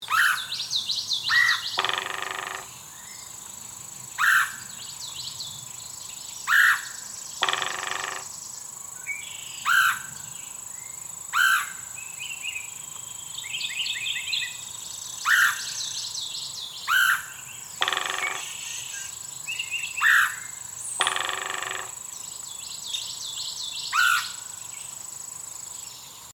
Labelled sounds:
Red-headed Woodpecker (Melanerpes erythrocephalus)
- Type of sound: call, drumming
- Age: adult
- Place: Tama (near Burlington), Des Moines, Iowa, United States
- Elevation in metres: 220
- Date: 2020-07-30 10:00
- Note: About 10m away in deciduous woodland